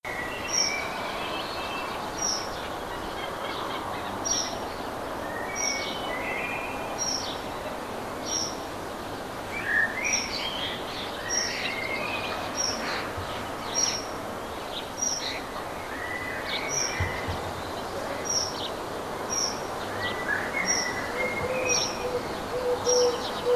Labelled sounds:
Dunnock (Prunella modularis)
- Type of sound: call
- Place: Gedser, Danmarksgade, Denmark
- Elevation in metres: 6
- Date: 2010-06-04 07:59